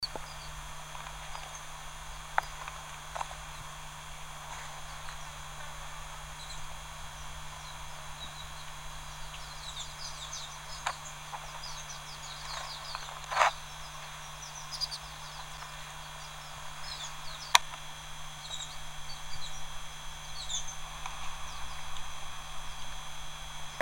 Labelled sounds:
Reunion Grey White-eye (Zosterops borbonicus)
- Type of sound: pair calling whilst feeding
- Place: Reunion Island, France
- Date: 2002-02-26 07:00